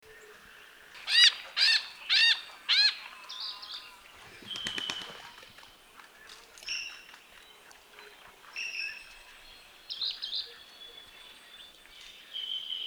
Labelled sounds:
Green Jay (Cyanocorax luxuosus)
- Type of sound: call
- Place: Cerro La Bufa, San Sebastián del Oeste, Jalisco, Mexico
- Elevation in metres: 2500
- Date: 2015-05-26 08:30
- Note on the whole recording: natural vocalization; two call types from an adult that was part of a small flock of this species moving at mid-height through tall pine-oak forest